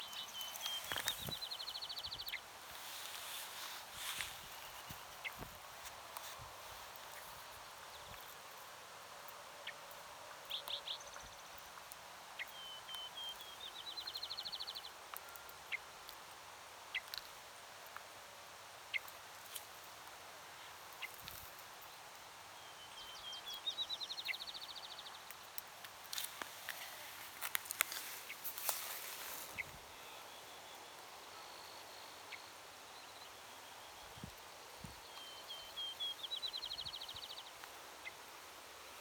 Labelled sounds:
Field Sparrow (Spizella pusilla)
- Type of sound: song
- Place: Loveland, Larimer County, Colorado, United States
- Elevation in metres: 1700
- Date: 2017-07-10 07:00
- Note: Recording high-pass filtered. Singing from a territory in mountain mahogany shrubland